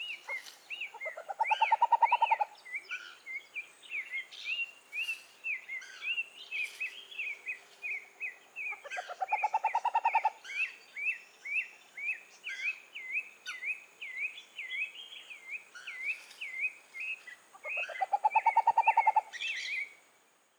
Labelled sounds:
Western Plantain-eater (Crinifer piscator)
- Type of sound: call
- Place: Le Firdou, Kolda, Casamance, Senegal
- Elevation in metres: 10
- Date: 2017-05-19 07:30